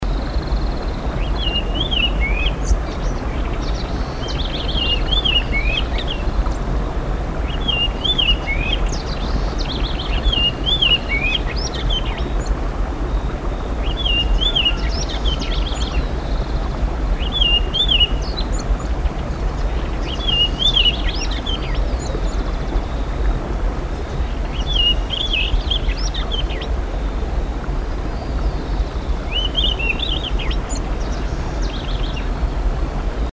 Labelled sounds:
Chiguanco Thrush (Turdus chiguanco)
- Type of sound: song
- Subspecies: anthracinus
- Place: Salta: 1 km S Incahuasi, RN 51, Argentina
- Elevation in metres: 2240
- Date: 2022-12-23 06:01